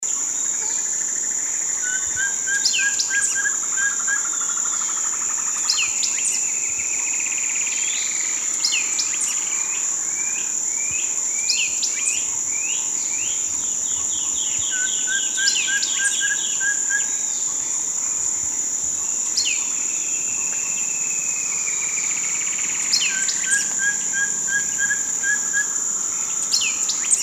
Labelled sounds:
Wing-barred Piprites (Piprites chloris)
- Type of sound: song
- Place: Rio Teuini, Serginal Tupy, Pauini, Amazonas, Brazil
- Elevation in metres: 100
- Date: 2013-05-08 09:30
- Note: Em trilha de várzea, no Rio Teuini (afluente da margem esquerda do Rio Purus), sul do Amazonas. Durante expedição de avaliação para ampliação da Floresta Nacional do Purus